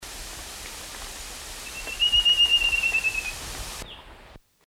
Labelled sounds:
Slaty-crowned Antpitta (Grallaricula nana)
- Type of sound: song
- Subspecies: nana
- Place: Finca Yerbabuenal (sobre Toche), canon del rio Toche, Tolima, Colombia
- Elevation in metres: 2400
- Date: 1998-06-23 11:23